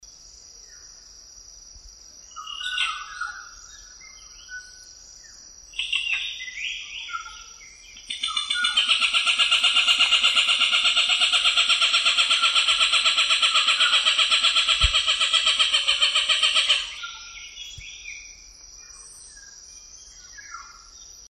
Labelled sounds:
Calayan Rail (Gallirallus calayanensis)
- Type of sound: song
- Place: Calayan Island, Cagayan Province, Luzon, Philippines
- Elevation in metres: 310
- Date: 2010-04-13 06:54